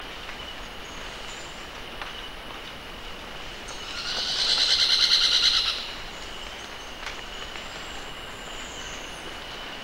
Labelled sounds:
Smoky-brown Woodpecker (Leuconotopicus fumigatus)
- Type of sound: call, chatter call
- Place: Sierra de Aroa, Yaracuy 1400 -, Venezuela
- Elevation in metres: 1650
- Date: 2003-07-24 09:00